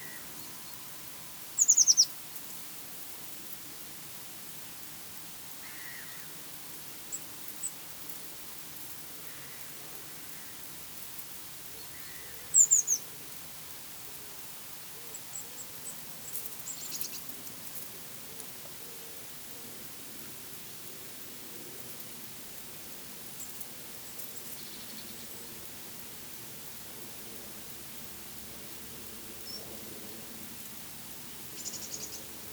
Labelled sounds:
Eurasian Blue Tit (Cyanistes caeruleus)
- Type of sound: flight call